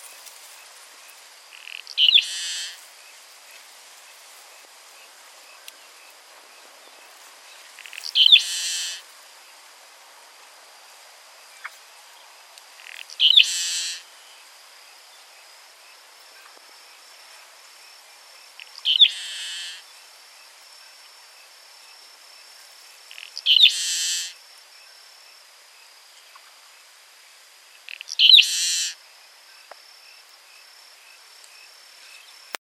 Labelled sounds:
Seaside Sparrow (Ammospiza maritima)
- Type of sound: song